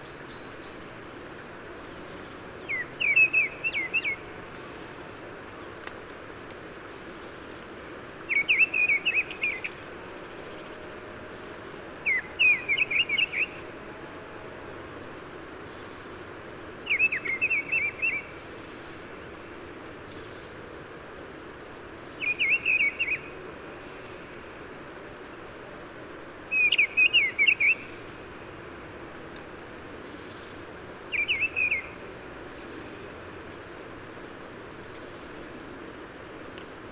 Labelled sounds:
Mistle Thrush (Turdus viscivorus)
- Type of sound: song